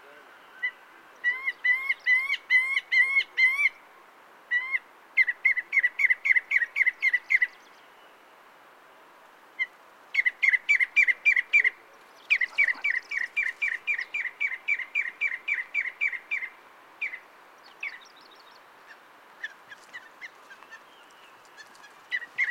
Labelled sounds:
Tibetan Babax (Pterorhinus koslowi)